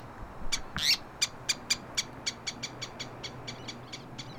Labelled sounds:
Least Tern (Sternula antillarum)
- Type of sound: call
- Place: Plymouth Beach, Plymouth, Plymouth County, Massachusetts, United States
- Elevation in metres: 0
- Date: 2010-07-13
- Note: Agitated calls